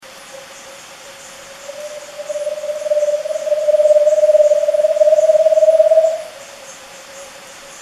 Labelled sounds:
Giant Antpitta (Grallaria gigantea)
- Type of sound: song
- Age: adult
- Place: Mindo, Pichincha, Ecuador
- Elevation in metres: 2050
- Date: 2020-03-10 07:30